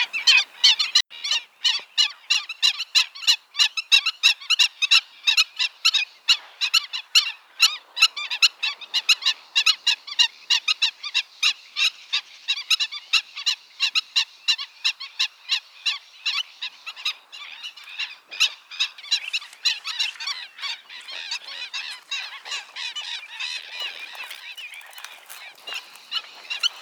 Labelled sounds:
Black-winged Stilt (Himantopus himantopus)
- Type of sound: alarm call, call, flight call
- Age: juvenile
- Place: Hyères, Var, Provence-Alpes-Côte d'Azur, France
- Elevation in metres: 0
- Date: 2017-06-23 09:00